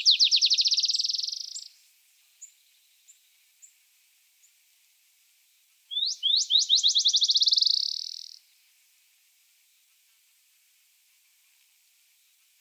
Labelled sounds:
Black-chinned Sparrow (Spizella atrogularis)
- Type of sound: song